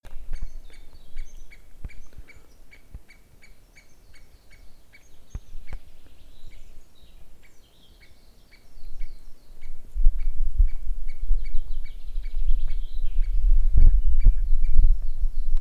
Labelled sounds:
White-backed Woodpecker (Dendrocopos leucotos)
- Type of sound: m alarm call, call
- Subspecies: lilfordi
- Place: Arudy, Pyrénées-Atlantiques, Nouvelle-Aquitaine, France
- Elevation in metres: 875
- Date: 2021-04-15 10:00